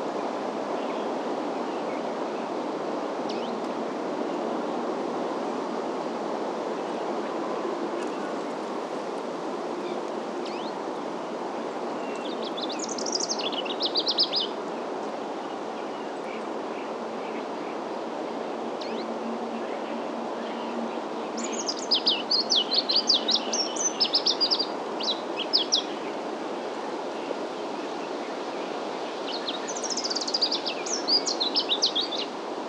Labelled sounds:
Pallas's Leaf Warbler (Phylloscopus proregulus)
- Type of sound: song